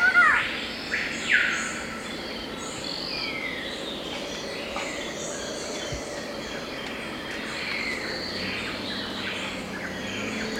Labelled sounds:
Plain-winged Antshrike (Thamnophilus schistaceus)
- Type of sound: song